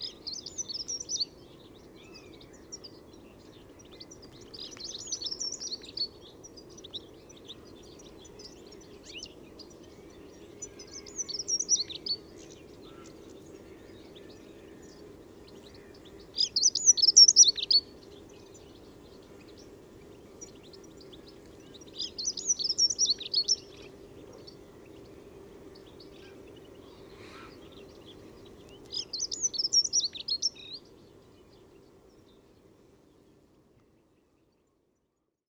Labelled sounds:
Dunnock (Prunella modularis)
- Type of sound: song